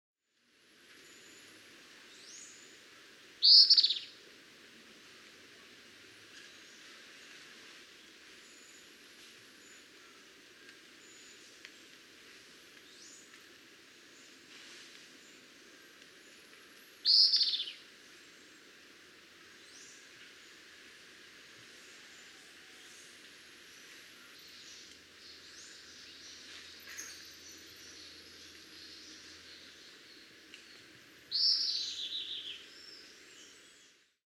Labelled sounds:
Yellow-crowned Elaenia (Myiopagis flavivertex)
- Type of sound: song
- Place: Peperpot, Commewijne, Suriname
- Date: 2007-03-14